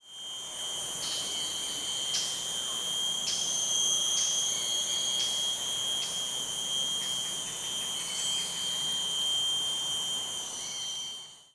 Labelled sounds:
Yellow-eared Spiderhunter (Arachnothera chrysogenys)
- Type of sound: call
- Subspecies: chrysogenys
- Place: Panti Bird Sanctuary, Johor, Malaysia
- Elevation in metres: 10
- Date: 2023-11-19 09:00